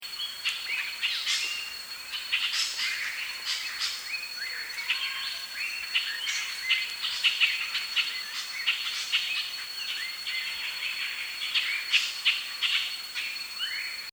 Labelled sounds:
Puff-throated Bulbul (Alophoixus pallidus)
- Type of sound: call
- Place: Khao Yai National Park, Nakhon Ratchasima, Thailand
- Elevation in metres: 780